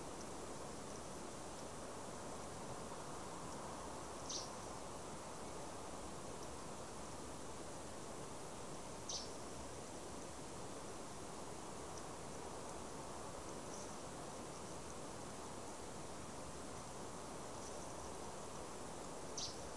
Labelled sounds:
Cetti's Warbler (Cettia cetti)
- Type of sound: song